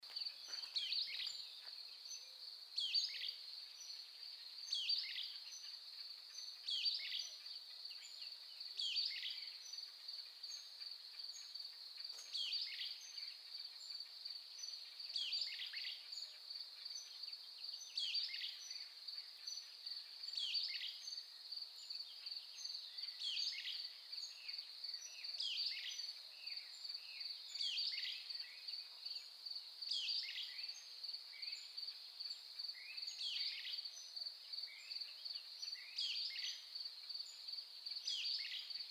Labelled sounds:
Sulphur-bellied Flycatcher (Myiodynastes luteiventris)
- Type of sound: dawn song
- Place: Portal, Arizona, United States
- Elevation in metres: 1400
- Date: 2012-07-07 05:03
- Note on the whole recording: apparently prospecting bird, definitely not with an established territory here, one brief dawn visit/ 2nd recording of this bird